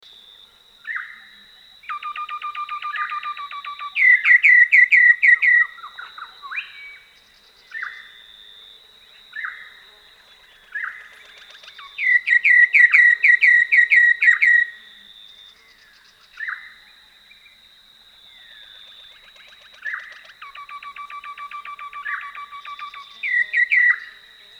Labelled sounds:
Spiny-cheeked Honeyeater (Acanthagenys rufogularis)
- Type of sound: song
- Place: Eulo Bore, Queensland, Australia
- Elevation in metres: 190
- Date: 2016-01-07 05:30
- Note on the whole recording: song at dawn from a bird perched at mid-height in tall, fairly open mulga